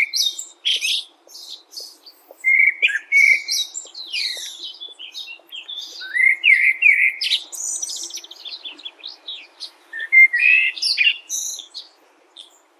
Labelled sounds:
Common Blackbird (Turdus merula)
- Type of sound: song